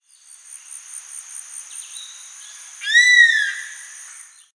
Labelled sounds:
Crested Serpent Eagle (Spilornis cheela)
- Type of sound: call
- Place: Taman Botani Shah Alam, Selangor, Malaysia
- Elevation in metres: 50
- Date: 2018-12-26 18:00